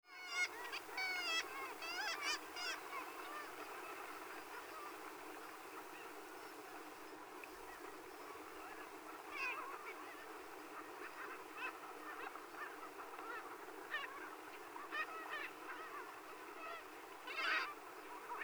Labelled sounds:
Black-legged Kittiwake (Rissa tridactyla)
- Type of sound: call
- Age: adult
- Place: Runde, Norway
- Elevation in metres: 200
- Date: 1967-06-19 00:00
- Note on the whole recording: Bird on wather and in flight